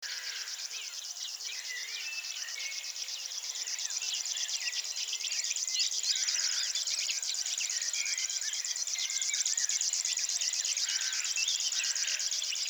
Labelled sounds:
River Warbler (Locustella fluviatilis)
- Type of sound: song
- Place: Peine (near Edemissen), Niedersachsen, Germany
- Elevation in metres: 60
- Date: 2019-05-28 06:58
- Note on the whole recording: sings since our arriving in this NSG until 9:00, very near the villages end (Kielende) and in front of a sheeps willow, but very hided